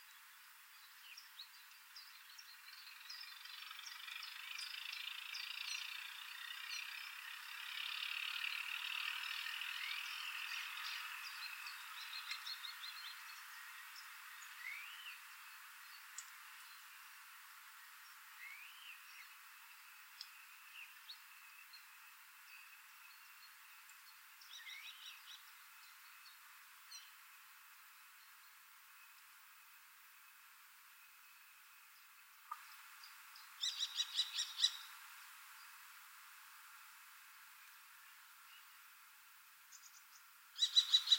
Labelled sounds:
Common Kestrel (Falco tinnunculus)
- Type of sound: call
- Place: Bobingen / Schwettinger -in Bayern, Germany
- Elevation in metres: 516
- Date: 2019-09-22